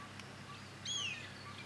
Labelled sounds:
African Cuckoo-Hawk (Aviceda cuculoides)
- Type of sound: call
- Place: Ndumo Game Reserve, South Africa
- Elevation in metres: 30
- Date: 2019-01-02 09:30
- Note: A single whistle recorded from a perched adult African Cuckoo Hawk. For a while the bird gave this whistle at intervals of at least ten seconds, first in flight, then perched. Habitat was dense mixed woodland near a large river